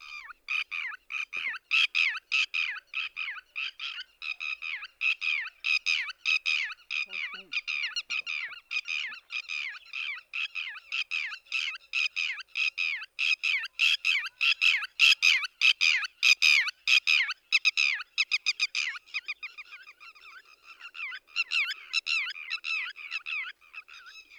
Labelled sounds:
Red-wattled Lapwing (Vanellus indicus)
- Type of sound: call